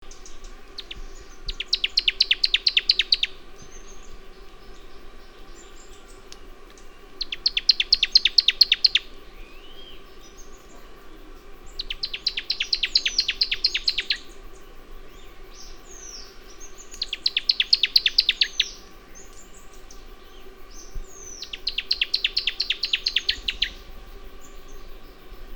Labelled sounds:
Common Newtonia (Newtonia brunneicauda)
- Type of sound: song
- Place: Moramanga, Toamasina, Madagascar
- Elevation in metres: 950
- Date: 2010-11-18 09:00